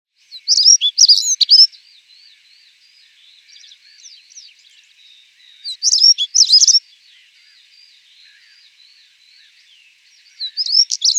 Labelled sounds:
European Stonechat (Saxicola rubicola)
- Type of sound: song
- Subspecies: rubicola
- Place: powiat grodziski, Mazowieckie, Poland
- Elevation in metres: 110
- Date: 2021-04-18 09:00